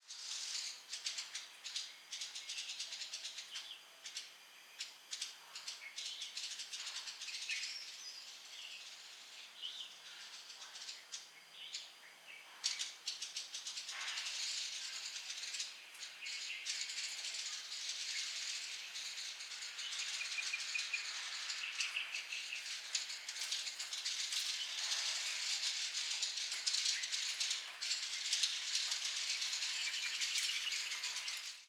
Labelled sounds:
Edible-nest Swiftlet (Aerodramus fuciphagus)
- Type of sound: call, flight call
- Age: adult
- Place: Mount Imbiah, Sentosa, Singapore
- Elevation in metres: 10
- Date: 2023-10-06 08:00